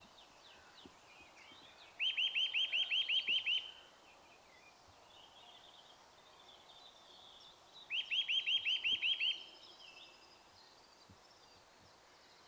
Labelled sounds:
Eurasian Nuthatch (Sitta europaea)
- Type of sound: call, song
- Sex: male
- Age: adult
- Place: Viborg, Viborg Municipality, Central Denmark Region, Denmark
- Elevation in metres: 20
- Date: 2021-04-13 07:35
- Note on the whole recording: Bird perched in top of a pine tree